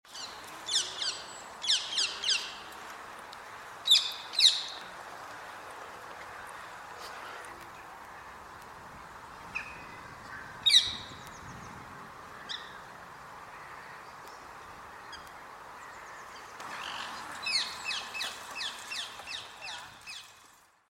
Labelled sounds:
Rose-ringed Parakeet (Psittacula krameri)
- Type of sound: call
- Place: Genneper Parken, Eindhoven, Noord-Brabant, Netherlands
- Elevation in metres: 20
- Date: 2022-12-24 15:11